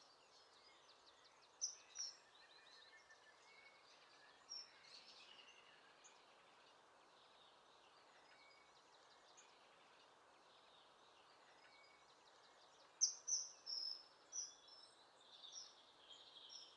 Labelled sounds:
Common Kingfisher (Alcedo atthis)